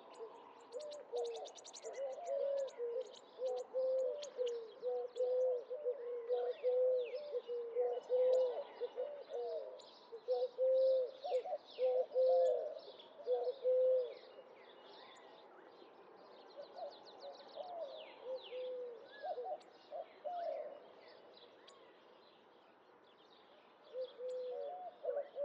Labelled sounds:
Eurasian Collared Dove (Streptopelia decaocto)